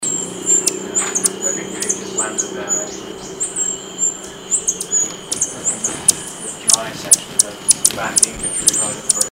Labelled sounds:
Crowned Woodnymph (Thalurania colombica)
- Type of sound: call
- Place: Rancho Naturalista, Costa Rica
- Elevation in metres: 950
- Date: 2014-01-09 07:30